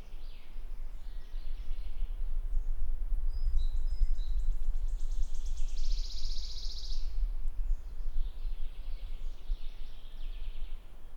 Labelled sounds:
Wood Warbler (Phylloscopus sibilatrix)
- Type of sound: song